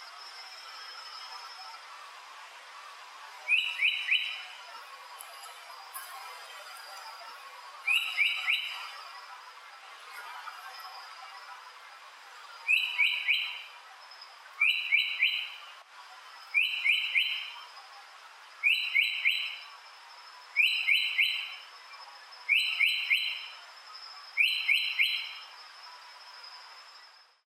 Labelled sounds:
Dusky Long-tailed Cuckoo (Cercococcyx mechowi)